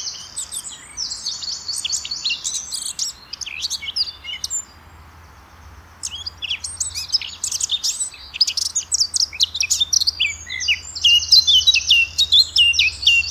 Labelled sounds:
Eurasian Blackcap (Sylvia atricapilla)
- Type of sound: song